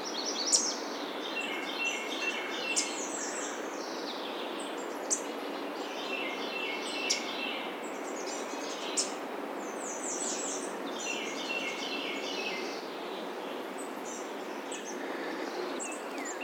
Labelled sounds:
Wilson's Warbler (Cardellina pusilla)